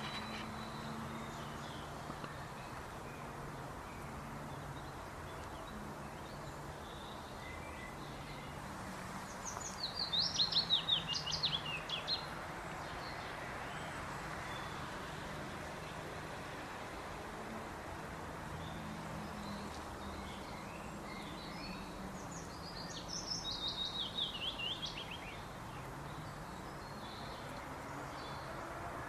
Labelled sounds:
Willow Warbler (Phylloscopus trochilus)
- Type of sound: song